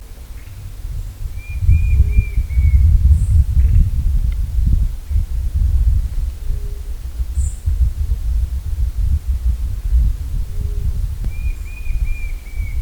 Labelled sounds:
White-shouldered Fire-eye (Pyriglena leucoptera)
- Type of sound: song
- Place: Siderópolis, Santa Catarina state, Brazil
- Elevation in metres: 180
- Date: 2014-08-10 11:30